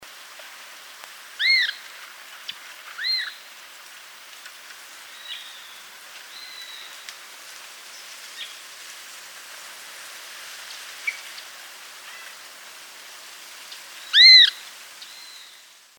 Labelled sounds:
Cliff Flycatcher (Hirundinea ferruginea)
- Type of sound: call
- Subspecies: bellicosa
- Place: Serra da Capivara National Park, state of Piauí, Brazil
- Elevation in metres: 450
- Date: 2003-07-16 14:25